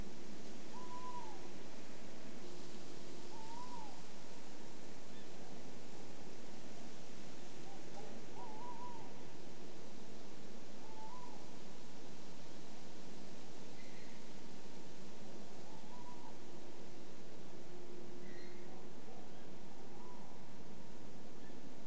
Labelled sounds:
Tawny Owl (Strix aluco)
- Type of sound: call, song
- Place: Beaumont-lès-Valence, Drôme, Auvergne-Rhône-Alpes, France
- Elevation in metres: 150
- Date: 2020-04-16 04:08